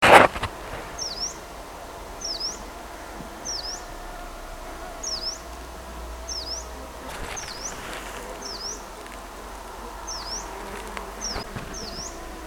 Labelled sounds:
Yellow-browed Warbler (Phylloscopus inornatus)
- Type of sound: call
- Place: Khonuu, Momskiy Natsional'nyy Ulus, Respublika Sakha (Yakutiya), Russian Federation
- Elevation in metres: 190
- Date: 2021-07-20 09:00